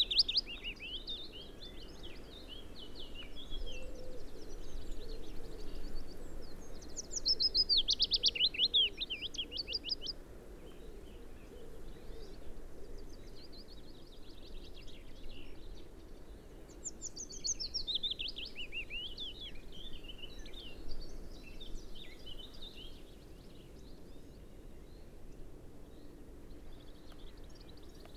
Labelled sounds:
Willow Warbler (Phylloscopus trochilus)
- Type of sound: song